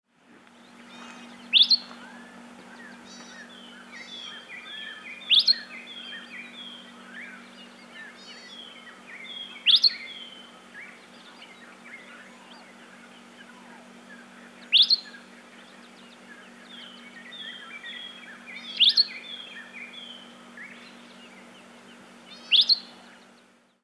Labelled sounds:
Sombre Greenbul (Andropadus importunus)
- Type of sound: call
- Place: Mjejane Private Game Reserve, Hectorspruit, Mpumalanga, South Africa
- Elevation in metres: 220
- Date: 2017-07-09 08:00
- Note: The "willy" call which gives this species its Afrikaans name